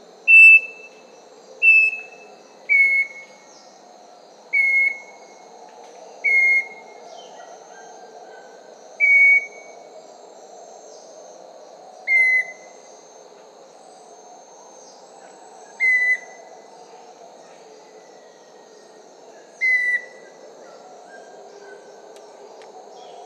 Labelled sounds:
Southern Nightingale-Wren (Microcerculus marginatus)
- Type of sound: song